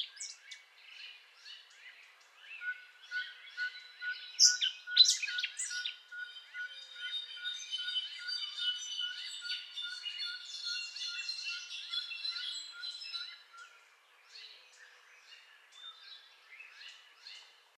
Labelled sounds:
Orange-billed Nightingale-Thrush (Catharus aurantiirostris)
- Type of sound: song